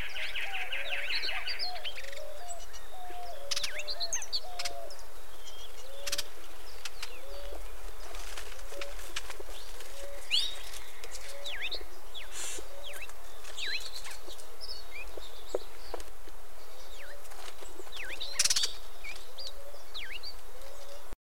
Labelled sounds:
Hooded Oriole (Icterus cucullatus)
- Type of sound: song